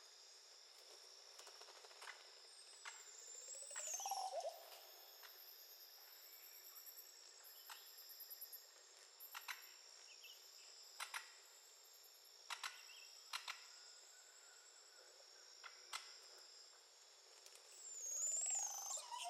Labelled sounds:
Green Oropendola (Psarocolius viridis)